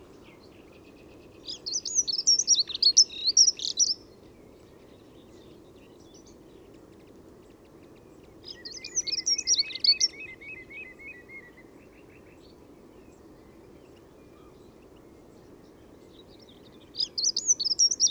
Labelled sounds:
Dunnock (Prunella modularis)
- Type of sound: song
- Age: adult
- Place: Arrondissement des Sables-d'Olonne (near La Barre-de-Monts), Vendée, Pays de la Loire, La Petite Taillée, France
- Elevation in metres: 0
- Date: 2022-04-22 18:42